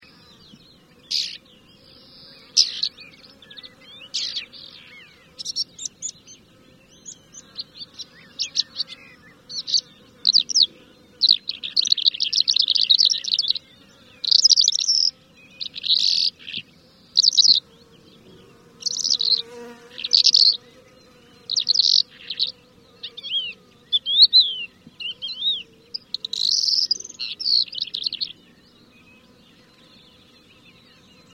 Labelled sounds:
Mediterranean Short-toed Lark (Alaudala rufescens)
- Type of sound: imitation, song, mimicry/imitation
- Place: El Soleràs tm, Les Garrigues, Catalunya, Spain
- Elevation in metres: 380
- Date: 2022-04-16 09:00